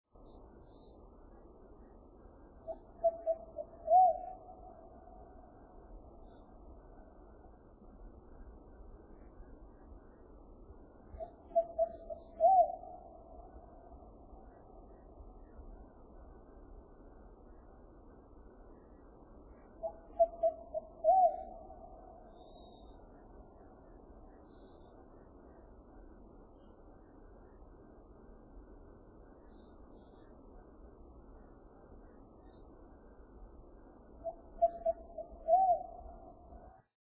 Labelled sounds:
Plumbeous Pigeon (Patagioenas plumbea)
- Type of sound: call, song
- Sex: female, male
- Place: Itatiaia NP, RJ, Brazil
- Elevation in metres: 900
- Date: 2002-07-22 09:00
- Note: Calls from one perched pigeon of unknown sex